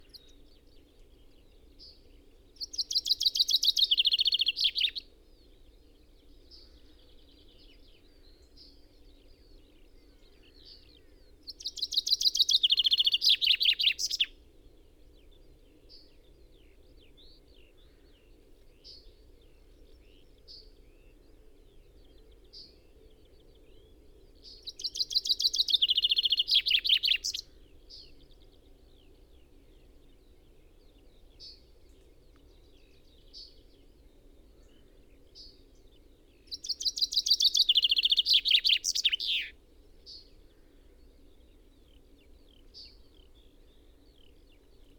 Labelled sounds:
Common Chaffinch (Fringilla coelebs)
- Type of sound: song
- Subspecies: coelebs
- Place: Ryedale District, (near Helperthorpe), North Yorkshire, England, United Kingdom
- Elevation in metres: 80
- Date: 2019-07-02 06:41